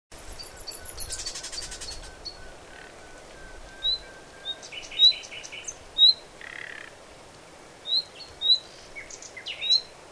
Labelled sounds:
Common Nightingale (Luscinia megarhynchos)
- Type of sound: call
- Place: Koningsbosch, Meijendel, Den Haag, ZH, Netherlands
- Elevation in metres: 3
- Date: 2011-05-27 22:15
- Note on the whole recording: Alarm-/Warning- calls 'hweet' and 'karr', but starting with a less common call. [52.125, 4.306]